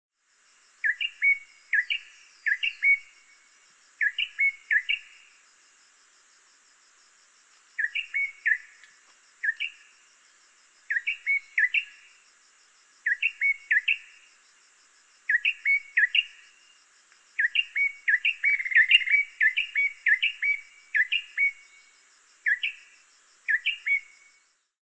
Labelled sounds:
Rufous-tailed Tailorbird (Orthotomus sericeus)
- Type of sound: song
- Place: Deremakot forest reserve, Sabah, Borneo, Malaysia
- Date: 2017-02-07 08:00